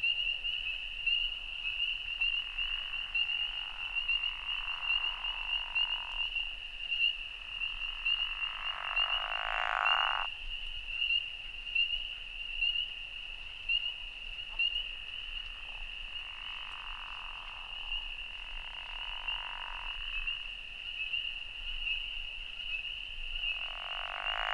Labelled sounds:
Pickerel Frog (Lithobates palustris)
- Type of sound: advertisement call